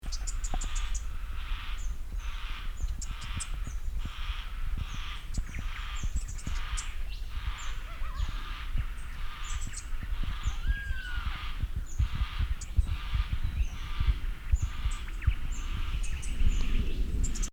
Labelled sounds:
Striated Thornbill (Acanthiza lineata)
- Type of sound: call
- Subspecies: lineata
- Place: Mogo Creek, Yengo National Park, New South Wales, Australia
- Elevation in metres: 240